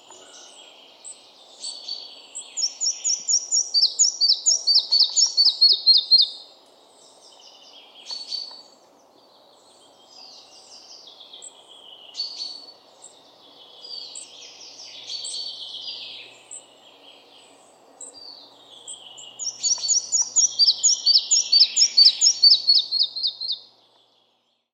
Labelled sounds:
Red-breasted Flycatcher (Ficedula parva)
- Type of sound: song